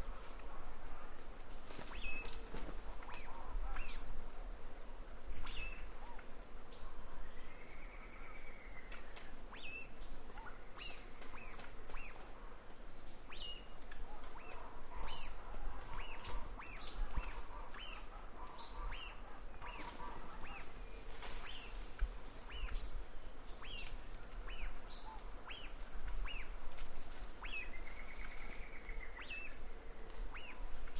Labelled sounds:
Blue-throated Piping Guan (Pipile cumanensis)
- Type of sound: call